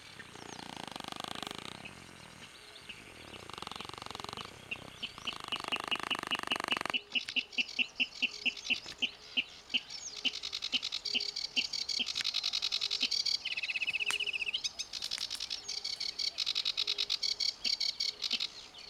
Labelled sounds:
Water Rail (Rallus aquaticus)
- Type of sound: song